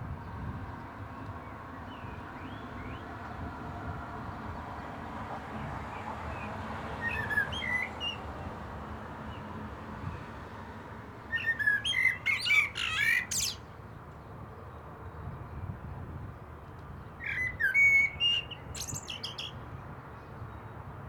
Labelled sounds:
Common Blackbird (Turdus merula)
- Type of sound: song